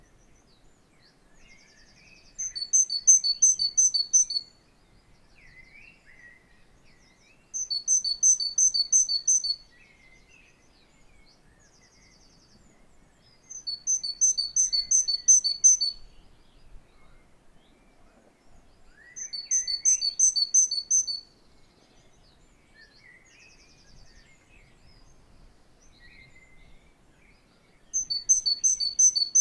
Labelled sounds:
Great Tit (Parus major)
- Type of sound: song
- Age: adult
- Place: Emsworthy, Dartmoor, Devon, England, United Kingdom
- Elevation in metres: 360
- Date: 2019-04-11 06:10
- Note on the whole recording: Recorded on clear morning in the dark with an Olympus LS-12 and Sennheiser ME66 on a tripod. EQ adjusted below 2000 Hz in Audacity to remove light wind noise